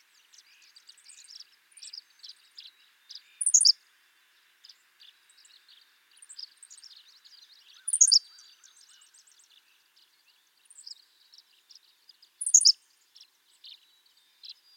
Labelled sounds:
Henslow's Sparrow (Centronyx henslowii)
- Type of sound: song